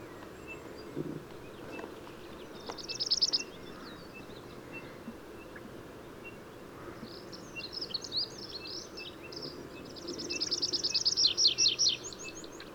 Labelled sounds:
Tree Pipit (Anthus trivialis)
- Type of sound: song
- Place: Valdrôme, Drôme, Auvergne-Rhône-Alpes, France
- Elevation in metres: 1700
- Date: 2018-06-26 10:00